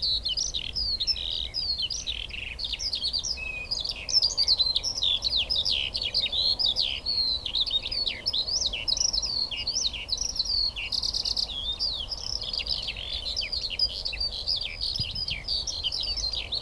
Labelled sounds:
Eurasian Skylark (Alauda arvensis)
- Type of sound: song